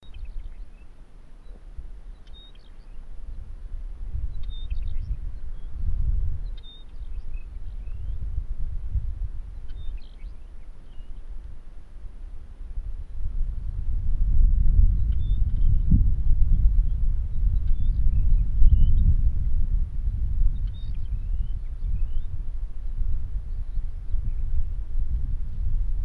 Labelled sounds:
Atlas Wheatear (Oenanthe seebohmi)
- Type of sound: song
- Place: Al Haouz, Marrakech-Safi, Morocco
- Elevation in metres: 2600
- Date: 2019-03-27 15:00